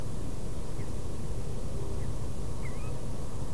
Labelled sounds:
Red Knot (Calidris canutus)
- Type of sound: flight call, nocturnal flight call
- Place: Great Britain (near Hunmanby), North Yorkshire, England, United Kingdom
- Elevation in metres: 60
- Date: 2020-11-28 04:30